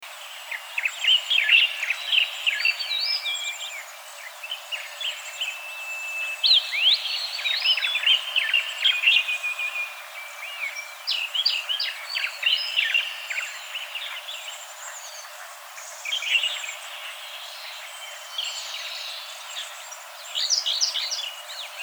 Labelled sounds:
Light-vented Bulbul (Pycnonotus sinensis)
- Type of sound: call, song
- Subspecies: sinensis
- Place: Yunyangshan, Chaling County, Zhuzhou, Hunan Province, China
- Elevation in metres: 170
- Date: 2014-05-06 08:00